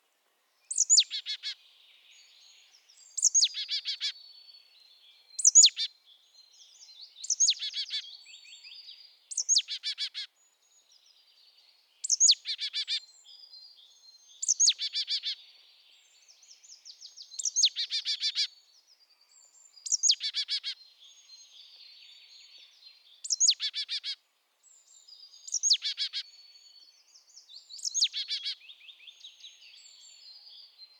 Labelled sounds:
Marsh Tit (Poecile palustris)
- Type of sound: alarm call
- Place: Vasstjärnen, Holmsjöarna, Borlänge, Sweden
- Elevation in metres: 110
- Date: 2020-05-09 04:06
- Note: A lone bird low in a deciduous forest